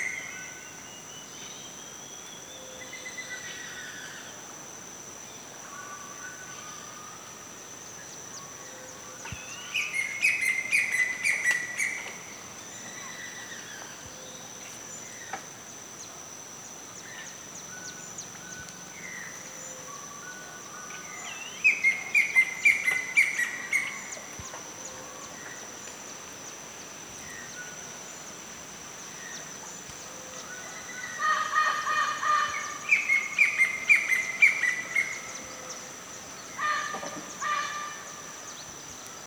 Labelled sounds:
Strong-billed Woodcreeper (Xiphocolaptes promeropirhynchus)